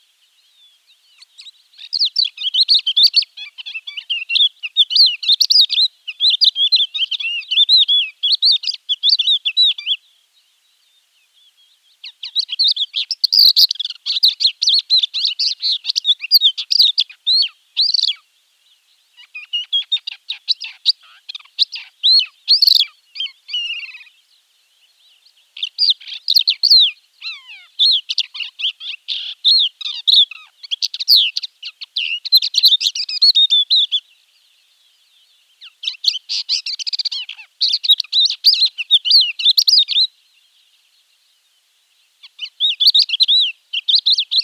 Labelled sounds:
Thekla's Lark (Galerida theklae)